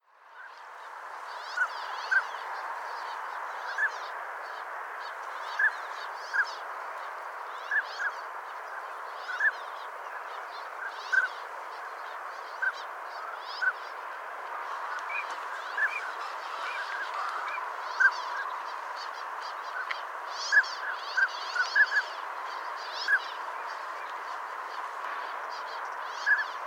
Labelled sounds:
Northern Pintail (Anas acuta)
- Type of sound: call
- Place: Dublin, Dublin City, County Dublin, Ireland
- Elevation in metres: 0
- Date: 2020-12-30 10:30